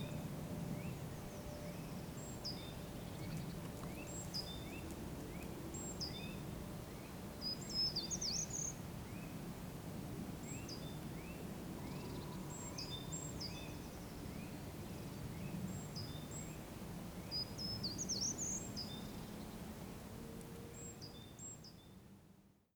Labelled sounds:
Short-toed Treecreeper (Certhia brachydactyla)
- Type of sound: song